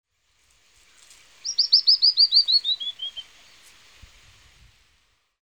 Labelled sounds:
Tropical Gnatcatcher (Polioptila plumbea)
- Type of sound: song
- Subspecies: innotata
- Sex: male
- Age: adult
- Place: Cantá, Roraima, Brazil
- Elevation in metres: 80
- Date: 2022-01-12 08:59